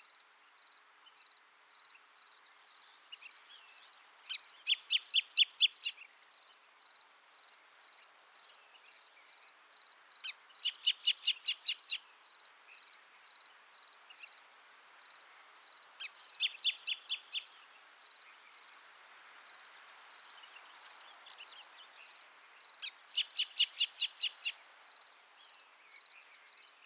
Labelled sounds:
Canyon Towhee (Melozone fusca)
- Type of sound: song